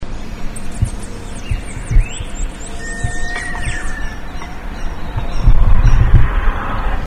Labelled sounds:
Little Tinamou (Crypturellus soui)
- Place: Municipio de Pandi (cundinamarca)_4° 11' 39'' N, 74°29' 26'', Colombia
- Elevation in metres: 850
- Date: 2009-08-21 08:00